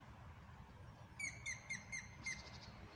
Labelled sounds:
Grey-headed Woodpecker (Picus canus)
- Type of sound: call
- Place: Wood Park (near Osijek), Općina Osijek, Osječko-baranjska županija, Croatia
- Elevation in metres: 90
- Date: 2020-11-02 09:30